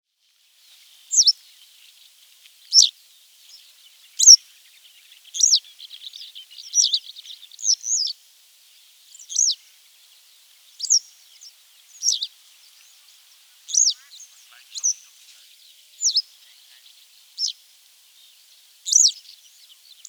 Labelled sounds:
Western Yellow Wagtail (Motacilla flava)
- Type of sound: Call
- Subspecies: feldegg
- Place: Akchi, Alakol lake, Kazakhstan
- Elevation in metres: 360
- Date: 2013-07-08 10:20